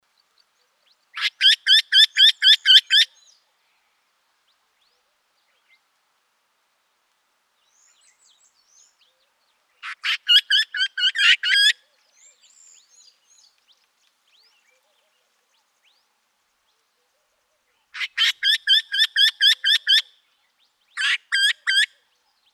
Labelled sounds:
Red-throated Wryneck (Jynx ruficollis)
- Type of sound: duet
- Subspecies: ruficollis
- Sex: female, male
- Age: adult
- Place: Lesedi Local Municipality (near Diepkloof), Sedibeng, Gauteng, South Africa
- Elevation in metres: 1700
- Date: 2006-12-09 06:30